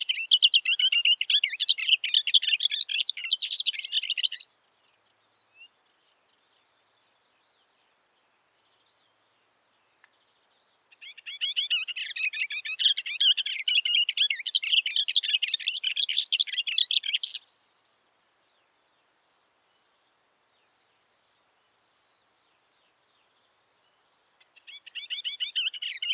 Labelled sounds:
Booted Warbler (Iduna caligata)
- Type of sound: song